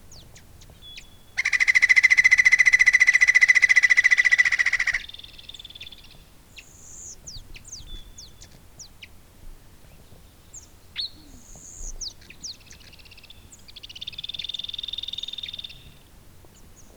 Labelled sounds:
Andean Flicker (Colaptes rupicola)
- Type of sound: song